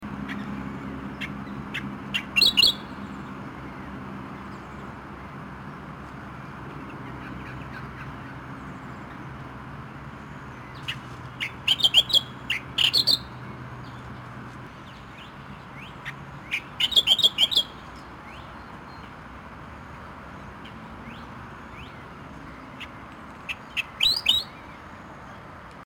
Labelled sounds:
Australian Reed Warbler (Acrocephalus australis)
- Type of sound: call
- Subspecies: australis
- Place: Royal Park (near Parkville), Victoria, Australia
- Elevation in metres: 40
- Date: 2011-12-30 11:00